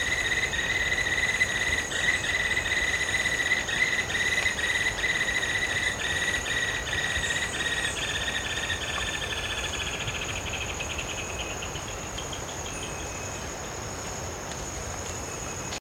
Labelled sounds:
Plain-brown Woodcreeper (Dendrocincla fuliginosa)
- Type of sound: rattle